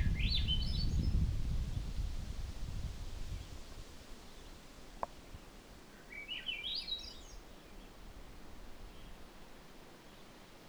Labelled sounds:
Hermit Thrush (Catharus guttatus)
- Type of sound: song